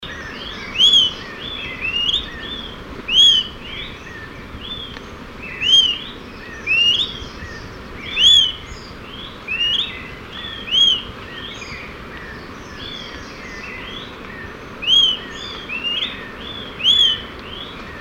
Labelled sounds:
Smoke-colored Pewee (Contopus fumigatus)
- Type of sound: dawn song
- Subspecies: ardosiacus
- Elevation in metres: 2100
- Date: 1991-10-31 06:05